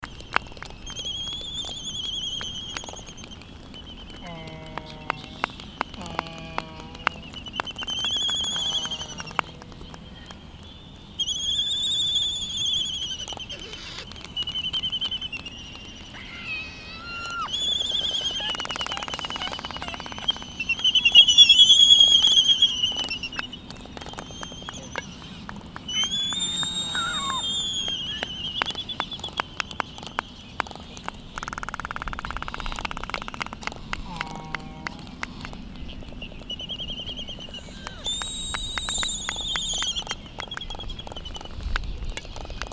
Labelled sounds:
Laysan Albatross (Phoebastria immutabilis)
- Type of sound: bill clappering, call, song
- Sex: female, male
- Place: Sand Island Midway Atoll, United States
- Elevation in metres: 10
- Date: 2012-03-14 04:50
- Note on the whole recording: Laysan albatross group dancing ... open mic with furry table tennis bat as a baffle ... windblast ... three of five